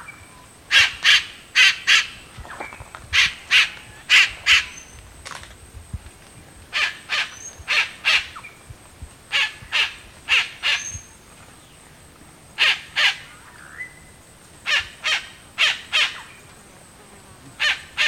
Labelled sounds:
Solomons Cockatoo (Cacatua ducorpsii)
- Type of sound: call